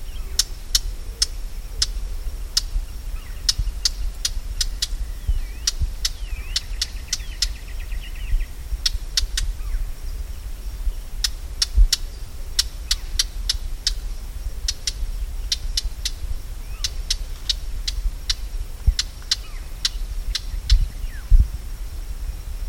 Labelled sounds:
Thick-billed Warbler (Arundinax aedon)
- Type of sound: call